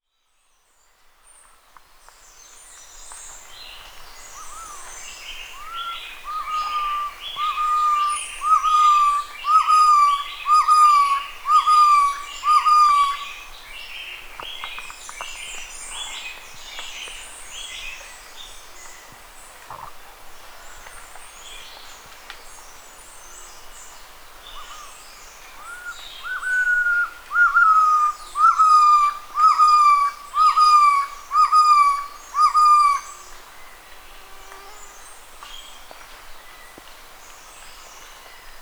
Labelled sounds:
Golden-headed Quetzal (Pharomachrus auriceps)
- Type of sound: song
- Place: Napo: 'Cabañas San Isidro', 1-2 km SW Cosanga, Ecuador
- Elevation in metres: 2100
- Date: 2024-03-09 09:05